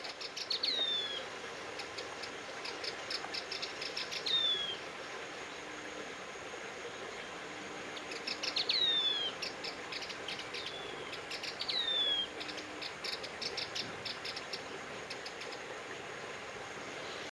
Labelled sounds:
Yellow-eyed Babbler (Chrysomma sinense)
- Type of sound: call
- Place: Bidhan Park, Durgapur, Bardhaman, West Bengal, India
- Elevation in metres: 80
- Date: 2015-01-24 15:00